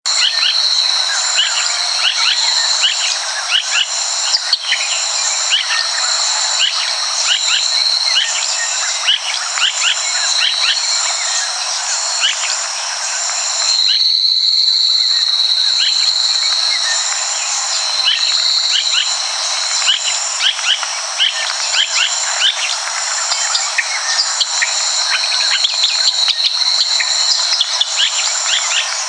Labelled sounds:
Mackinnon's Shrike (Lanius mackinnoni)
- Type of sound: song
- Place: Obudu Cattle Ranch Nature Reserve, Cross River., Nigeria
- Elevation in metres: 1600
- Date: 2015-04-11 08:20
- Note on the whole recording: Singing from high up in a eucalyptus on the edge of the forest reserve. Same as XC241767 after playback